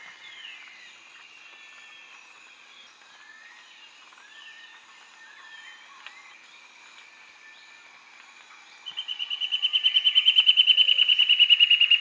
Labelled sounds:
White-browed Antbird (Myrmoborus leucophrys)
- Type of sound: song